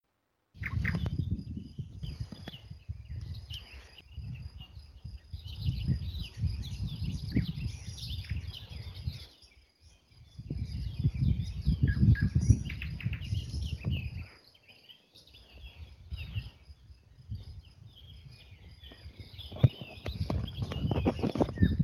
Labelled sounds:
Thrush Nightingale (Luscinia luscinia)
- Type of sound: song
- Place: Kurima, Bardejov, Prešovský kraj, Slovakia
- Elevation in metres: 200
- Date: 2018-05-28 18:45